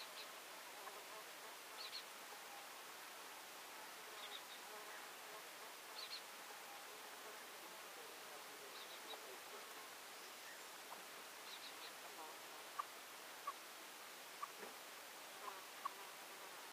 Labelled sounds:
Red-legged Partridge (Alectoris rufa)
- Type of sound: call